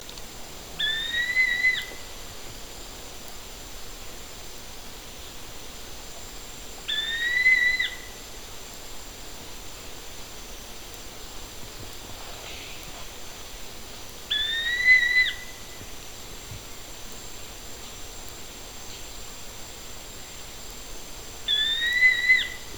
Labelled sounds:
Rufous-tailed Flatbill (Ramphotrigon ruficauda)
- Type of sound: song
- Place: Tabajos tracks, Sao Gabriel da Cachoeira, Amazonas, Brazil
- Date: 2006-07-24 08:00
- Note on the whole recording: ID certainty 100%. (Archiv. tape 394 side A track 3 seq. B)